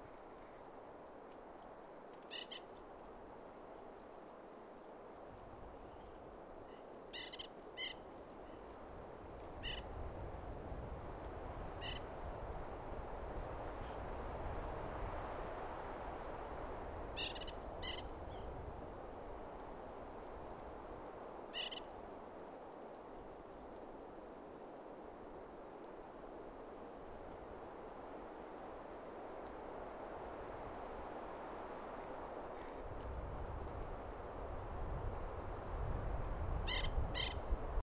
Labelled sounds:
White-breasted Nuthatch (Sitta carolinensis)
- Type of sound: call